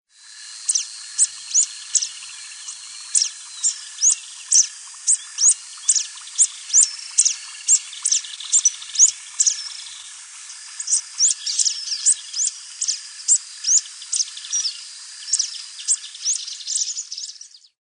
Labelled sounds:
Cinereous Warbling Finch (Microspingus cinereus)
- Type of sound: song
- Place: Ana Zumaran, Cordoba, Argentina
- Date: 1984-11-11